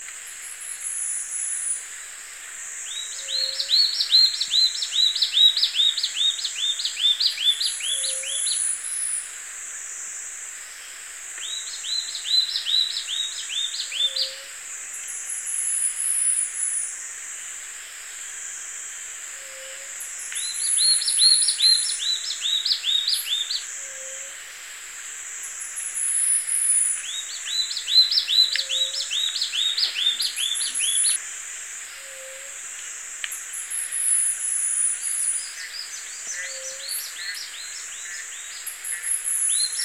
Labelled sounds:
Spot-backed Antbird (Hylophylax naevius)
- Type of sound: song
- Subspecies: inexpectatus
- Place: Manu Amazonia Lodge, Cuzco, Peru
- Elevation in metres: 200
- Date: 1995-06-29 09:15
- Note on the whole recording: ID certainty 100%. (Archiv. tape 29 side A track 26 seq. A)